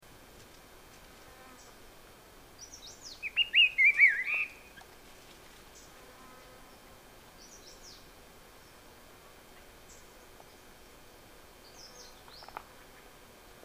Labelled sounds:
Brown-capped Laughingthrush (Trochalopteron austeni)
- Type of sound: song
- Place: Mount Victoria, Myanmar
- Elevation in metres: 2500
- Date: 2011-01-15 10:00